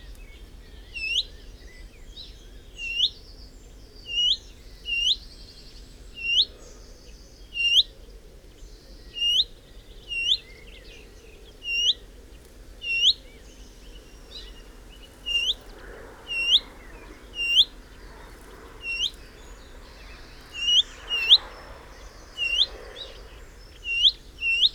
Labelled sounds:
Willow Warbler (Phylloscopus trochilus)
- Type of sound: call